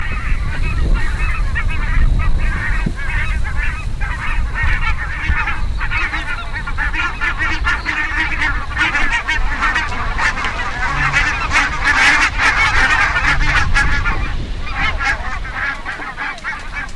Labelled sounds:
Barnacle Goose (Branta leucopsis)
- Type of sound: call, flight call
- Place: Matsalu, Lihula Parish, Lääne maakond, Estonia
- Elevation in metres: 0
- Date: 2016-05-04 18:00